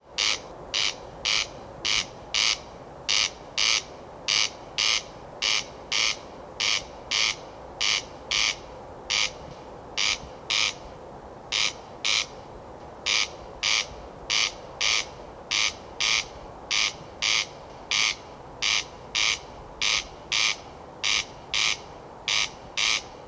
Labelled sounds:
Corn Crake (Crex crex)
- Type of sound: song
- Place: Berlin, Berlin, Germany
- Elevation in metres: 70
- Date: 2015-06-01 00:00